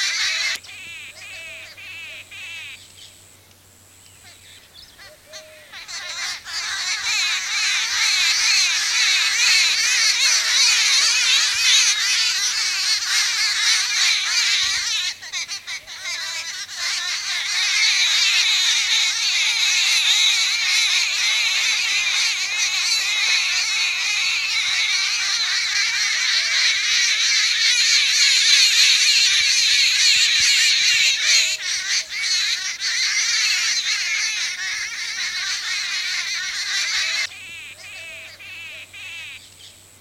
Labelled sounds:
Large Grey Babbler (Argya malcolmi)
- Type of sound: call